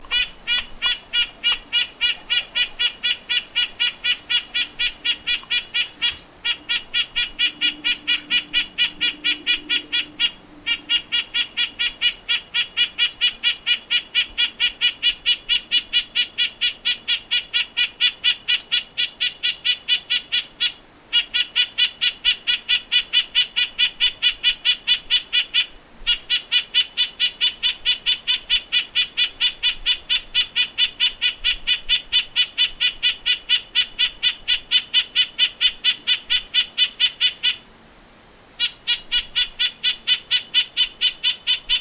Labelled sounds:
Red-breasted Nuthatch (Sitta canadensis)
- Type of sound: song
- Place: Shawinigan, Le Centre-de-la-Mauricie, Québec, Canada
- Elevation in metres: 240
- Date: 2015-07-13 11:00
- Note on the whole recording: Noise reduction